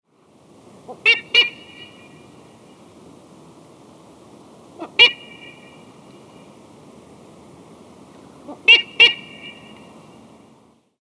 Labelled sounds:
Black-faced Ibis (Theristicus melanopis)
- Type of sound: song
- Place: PN Lago Puelo, Chubut, Argentina